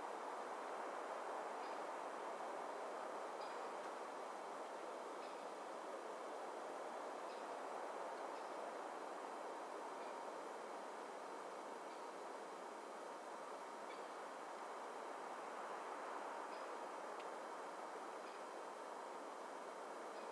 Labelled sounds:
Eurasian Jay (Garrulus glandarius)
- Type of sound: call